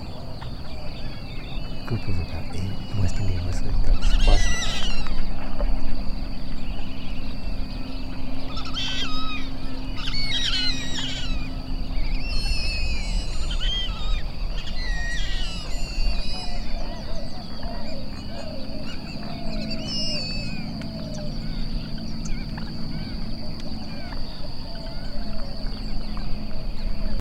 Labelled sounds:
West Indian Whistling Duck (Dendrocygna arborea)
- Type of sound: call